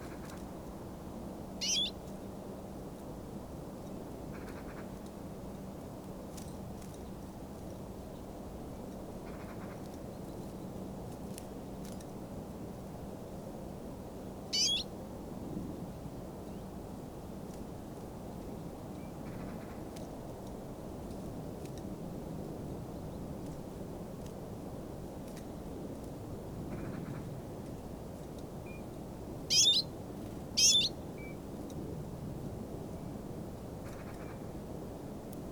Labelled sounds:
Common Redpoll (Acanthis flammea)
- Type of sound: call